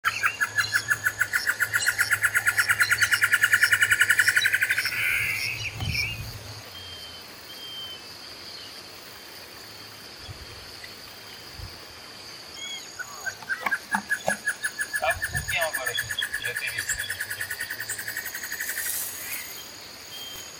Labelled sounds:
Great Antshrike (Taraba major)
- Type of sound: song
- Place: Piscicultura - Goiânia, Goiânia, Goiás, Brazil
- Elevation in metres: 700
- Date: 2018-10-25 16:48